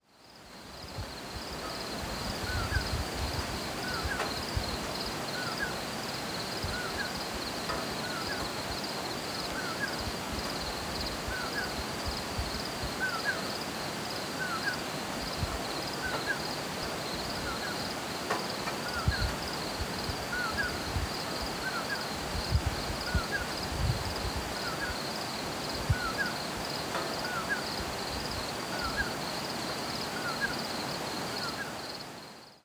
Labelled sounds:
Common Poorwill (Phalaenoptilus nuttallii)
- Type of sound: song
- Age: adult
- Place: Lyons, Boulder County, Colorado, United States
- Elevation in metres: 1700
- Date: 2022-05-17 01:17
- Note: Natural vocalization from a cliff face